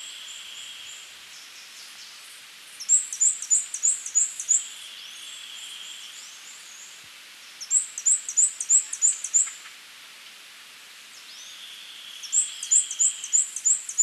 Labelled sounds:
White-chinned Sapphire (Chlorestes cyanus)
- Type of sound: song